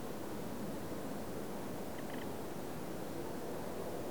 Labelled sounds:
Common Moorhen (Gallinula chloropus)
- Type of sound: nocturnal flight call
- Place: Gironès (near Salt), Girona, Catalunya, Spain
- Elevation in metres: 80
- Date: 2020-04-10 01:47
- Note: Urban habitat. I am thinking of a coot or a moorhen, but I'm not sure